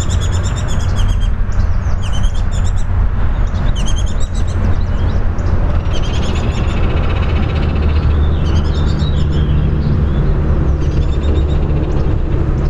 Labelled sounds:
Baltimore Oriole (Icterus galbula)